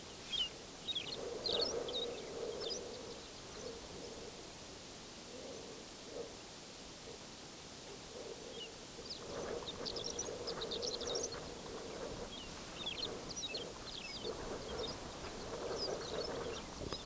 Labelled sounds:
Thick-billed Longspur (Rhynchophanes mccownii)
- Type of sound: call, song
- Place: Kevin Rim, Toole County, Montana, United States
- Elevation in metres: 1200
- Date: 2017-04-23 14:36